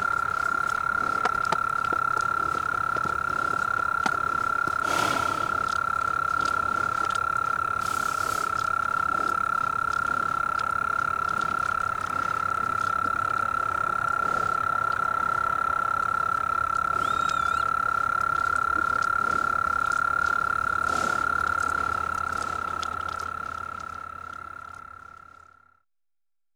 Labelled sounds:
European mole cricket (Gryllotalpa gryllotalpa)
- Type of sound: calling song